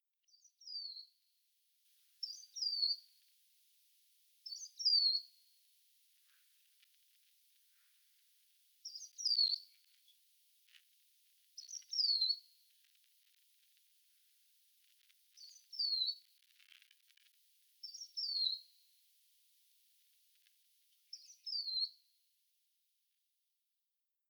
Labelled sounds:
Streaked Scrub Warbler (Scotocerca inquieta)
- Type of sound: call
- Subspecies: buryi
- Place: Aydam, Dhofar Governorate, Oman
- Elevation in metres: 850
- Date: 2019-02-26 12:31